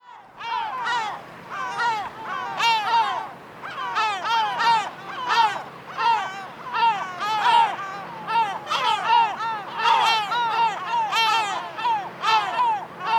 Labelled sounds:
Yellow-legged Gull (Larus michahellis)
- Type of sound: call
- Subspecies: michahellis
- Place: Marseille, Bouches-du-Rhône, Provence-Alpes-Côte d'Azur, France
- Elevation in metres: 0
- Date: 2015-12-05 16:45
- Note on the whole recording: Territorial birds calling from the ground. High-pass filter (300Hz, -6dB)